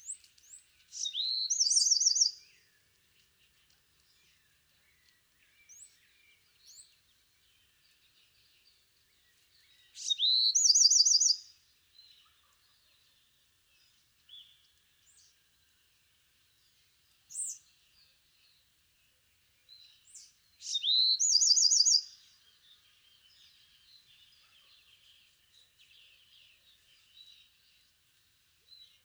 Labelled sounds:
Bewick's Wren (Thryomanes bewickii)
- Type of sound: song
- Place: Oaxaca, San Augustin Etla, terreno de Golf, Mexico
- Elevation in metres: 1700
- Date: 2024-04-19 07:10